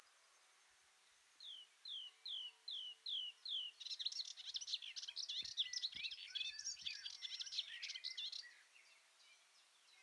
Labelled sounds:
Melodious Warbler (Hippolais polyglotta)
- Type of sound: song
- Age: adult
- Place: Carneville, Manche, Normandie, France
- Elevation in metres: 80
- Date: 2020-06-15 20:00